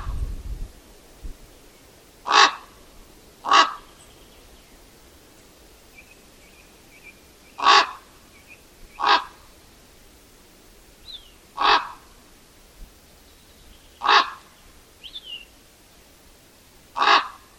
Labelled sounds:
Northern Raven (Corvus corax)
- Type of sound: call